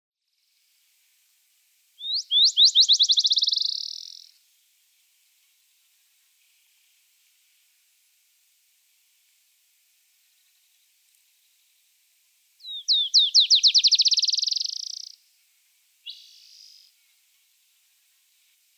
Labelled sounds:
Black-chinned Sparrow (Spizella atrogularis)
- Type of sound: song
- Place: Sheephead Mt Rd by I-8 rest area, N of Buckman Springs Rd, Cleveland National Forest, San Diego Co, California, United States
- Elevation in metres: 1400
- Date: 2013-04-12 09:47